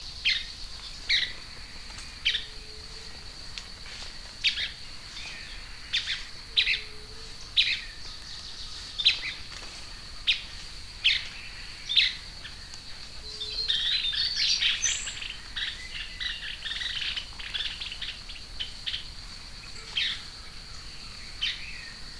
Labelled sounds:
Belted Flycatcher (Xenotriccus callizonus)
- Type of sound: song
- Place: Canyon del Sumidero, Chiapas, Mexico
- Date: 2003-04-15 07:45
- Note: ID certainty 100%. (Archiv. tape 167 side A track 32 seq. A)